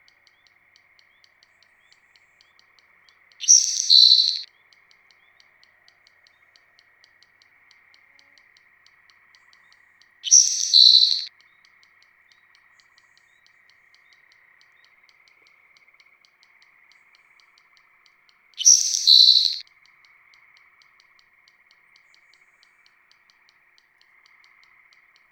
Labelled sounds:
Nelson's Sparrow (Ammospiza nelsoni)
- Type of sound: song